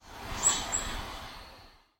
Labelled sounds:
Red-banded Fruiteater (Pipreola whitelyi)
- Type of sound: call
- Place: La Escalera, Bolívar, Venezuela
- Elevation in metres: 1400
- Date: 2015-02-10 08:00